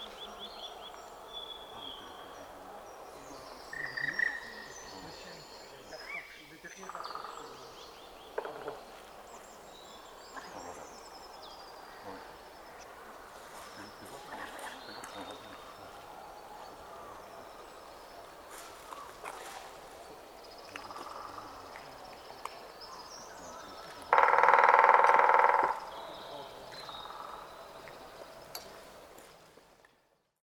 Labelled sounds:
Grey-headed Woodpecker (Picus canus)
- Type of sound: drumming